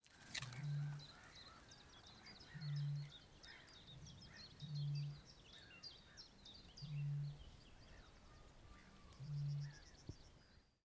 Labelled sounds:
Eurasian Bittern (Botaurus stellaris)
- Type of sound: song
- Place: Gmina Osieczna (near Wojnowice), leszczyński, Wielkopolskie, Poland
- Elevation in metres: 70
- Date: 2021-04-17 14:10